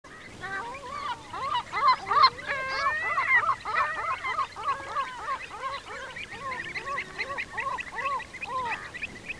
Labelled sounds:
Yellow-legged Gull (Larus michahellis)
- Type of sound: call
- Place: salinas de bonanza, sanlúcar de barrameda, cádiz, andalucía, Spain
- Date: 2016-06-18
- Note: Grabado en una zona de tablas de salina inundadas cerca de una colonia de cigueñuelas